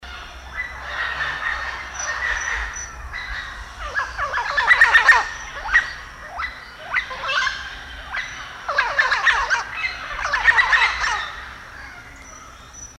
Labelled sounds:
Red-browed Amazon (Amazona rhodocorytha)
- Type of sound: flight call
- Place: Reserva Natural da Vale do Rio Doce, ES, Brazil
- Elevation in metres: 40
- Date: 2001-01-16 07:00